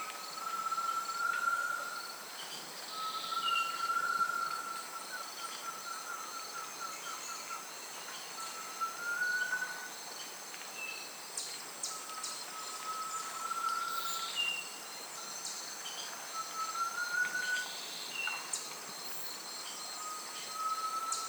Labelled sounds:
Thicket Antpitta (Hylopezus dives)
- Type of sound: song